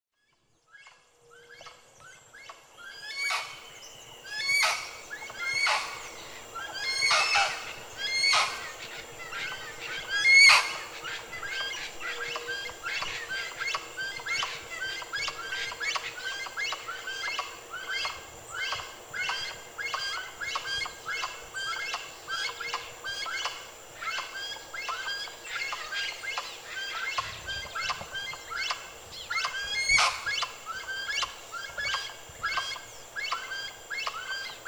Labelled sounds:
Grey-headed Chachalaca (Ortalis cinereiceps)
- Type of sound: call, song
- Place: Soberanía National Park (Gamboa), Colon, Colon, Panama
- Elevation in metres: 60
- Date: 2013-08-03
- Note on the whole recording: Amplified recording. Several chachalacas